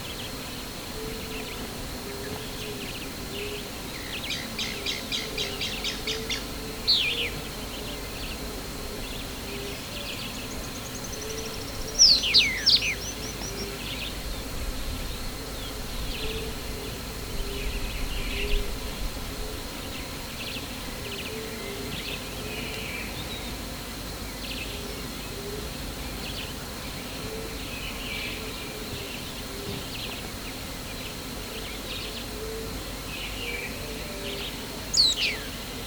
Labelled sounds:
Greenish Elaenia (Myiopagis viridicata)
- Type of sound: calls